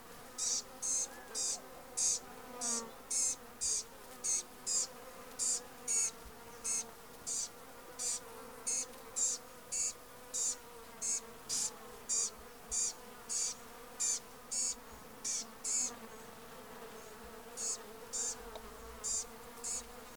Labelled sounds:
Black-tailed Gnatcatcher (Polioptila melanura)
- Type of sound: begging